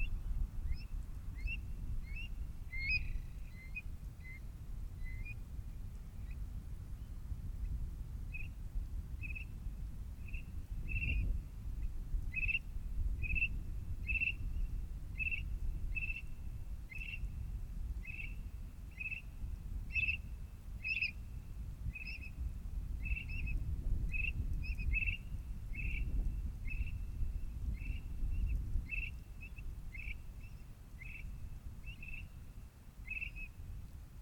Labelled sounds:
Eurasian Stone-curlew (Burhinus oedicnemus)